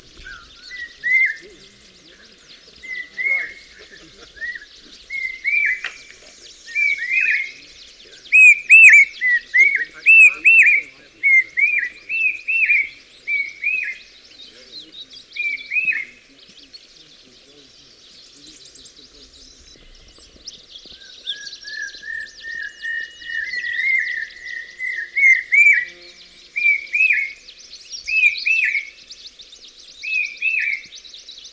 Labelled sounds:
Large Hawk-Cuckoo (Hierococcyx sparverioides)
- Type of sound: call, song
- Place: Lama Monastery, nr Wolong, Sichuan, China
- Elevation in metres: 2200
- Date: 2015-06-06 15:00